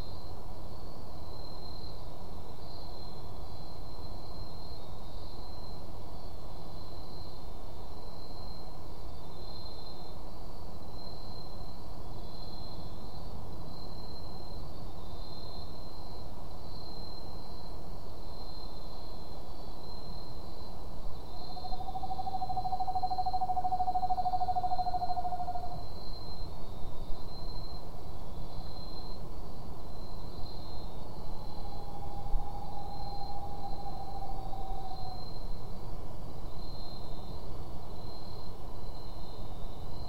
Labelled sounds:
Foothill Screech Owl (Megascops roraimae)